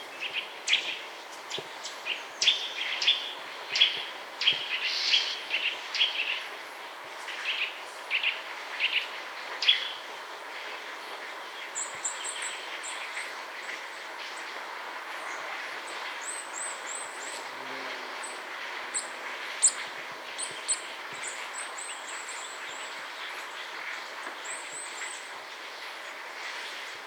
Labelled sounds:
Eurasian Nuthatch (Sitta europaea)
- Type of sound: call, various calls
- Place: Valleraugue, Gard, Occitanie, France
- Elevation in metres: 1100
- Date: 2017-07-15 17:00